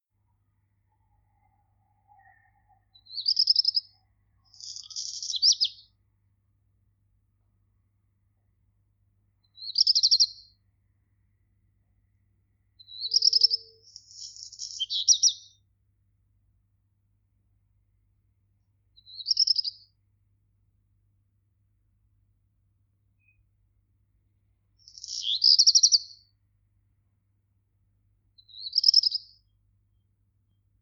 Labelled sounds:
Black Redstart (Phoenicurus ochruros)
- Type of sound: song
- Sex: male
- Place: Gemeinde Frauenkirchen (near Frauenkirchen), Neusiedl am See, Burgenland, Austria
- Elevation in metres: 120
- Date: 2021-05-22 20:30
- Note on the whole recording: second calendary-year male (female-colored) singing from roof